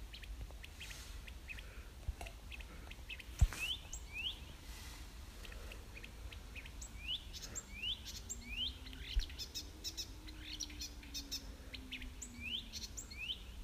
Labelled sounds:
Marsh Warbler (Acrocephalus palustris)
- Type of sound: song